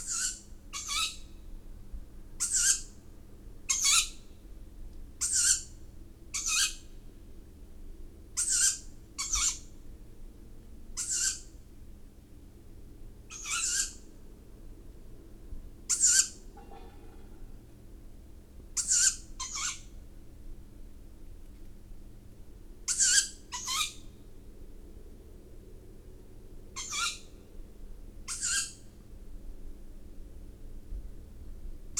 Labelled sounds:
Tawny Owl (Strix aluco)
- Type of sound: call